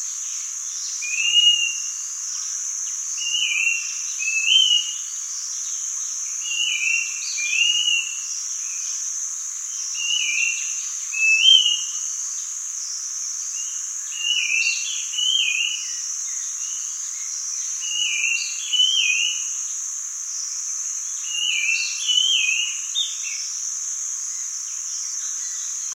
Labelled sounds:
Streaked Wren-Babbler (Gypsophila brevicaudata)